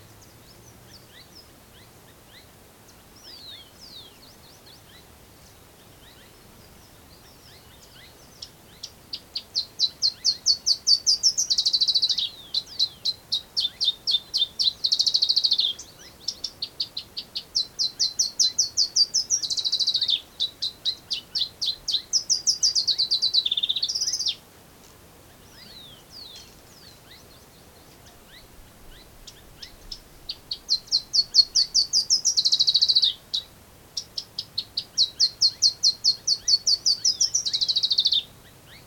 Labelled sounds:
Black-crested Warbler (Myiothlypis nigrocristata)
- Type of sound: song